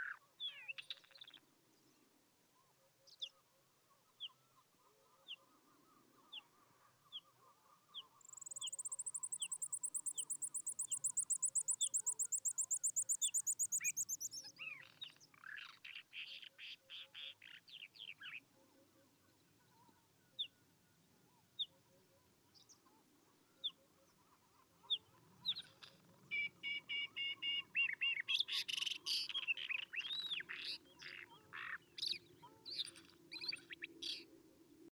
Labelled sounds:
Isabelline Wheatear (Oenanthe isabellina)
- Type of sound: song